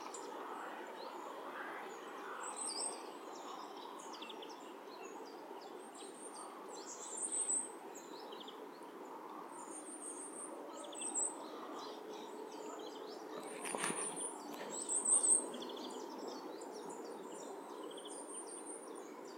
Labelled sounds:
Goldcrest (Regulus regulus)
- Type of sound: call